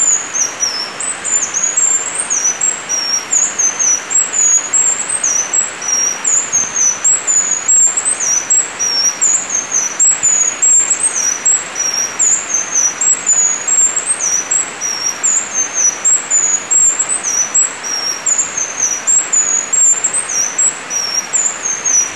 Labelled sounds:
Sooty-faced Finch (Arremon crassirostris)
- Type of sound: song